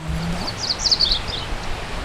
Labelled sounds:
MacGillivray's Warbler (Geothlypis tolmiei)
- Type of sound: call, song
- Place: Peaceful Valley - Camp Dick, Colorado, United States
- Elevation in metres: 2800
- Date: 2018-06-07 12:15
- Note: Natural vocalization, same bird as in XC419360